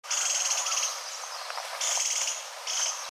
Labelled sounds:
Slaty-bellied Tesia (Tesia olivea)
- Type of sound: call
- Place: Doi Inthanon National Park, Thailand
- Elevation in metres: 1700
- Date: 2017-02-15 09:30